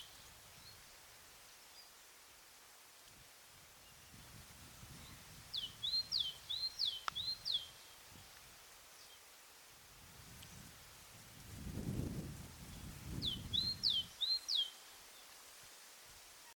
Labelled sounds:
Great Tit (Parus major)
- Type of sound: song